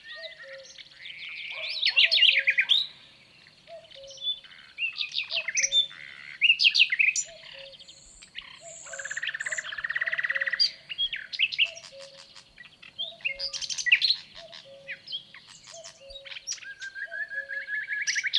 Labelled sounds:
Common Nightingale (Luscinia megarhynchos)
- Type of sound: song